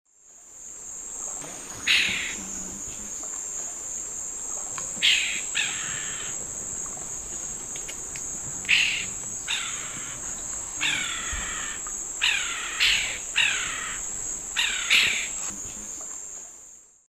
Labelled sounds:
Black-capped Donacobius (Donacobius atricapilla)
- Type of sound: call
- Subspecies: nigrodorsalis
- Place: Orellana: Laguna Añangu ('Napo Wildlife Center'), s-bank Río Napo, Ecuador
- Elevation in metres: 225